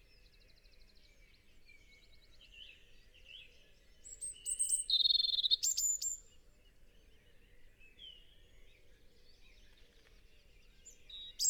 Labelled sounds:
European Robin (Erithacus rubecula)
- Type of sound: song